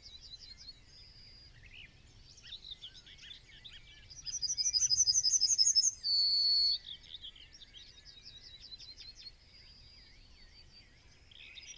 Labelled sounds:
Yellowhammer (Emberiza citrinella)